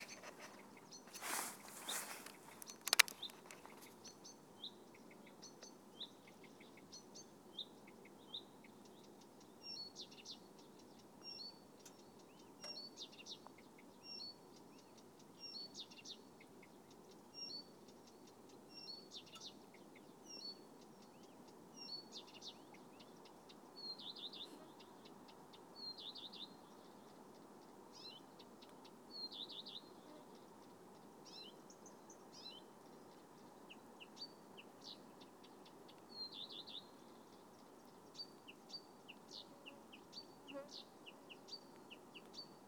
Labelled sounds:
Blyth's Reed Warbler (Acrocephalus dumetorum)
- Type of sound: song
- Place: Skjerven gård, Maridalen, Oslo, Norway
- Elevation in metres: 150
- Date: 2020-06-24 00:22